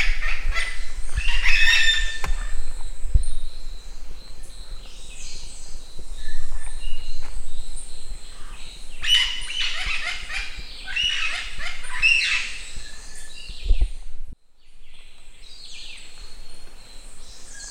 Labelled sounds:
Puerto Rican Amazon (Amazona vittata)
- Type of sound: call